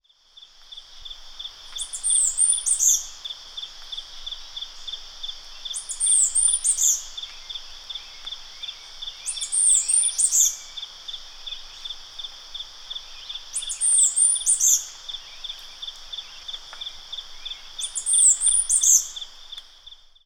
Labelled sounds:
Black-headed Brushfinch (Arremon atricapillus)
- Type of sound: song
- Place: Montezuma Peak Road, Pueblo Rico, Risaralda, W Andes - Tatama National Park, Colombia
- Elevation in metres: 1300